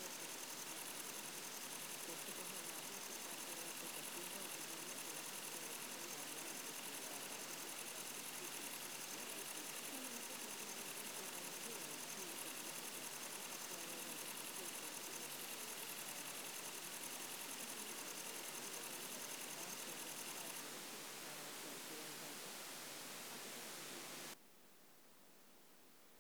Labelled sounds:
Anelytra symfioma
- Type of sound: calling song